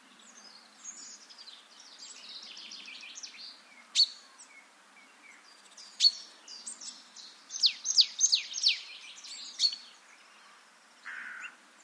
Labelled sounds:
Marsh Tit (Poecile palustris)
- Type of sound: call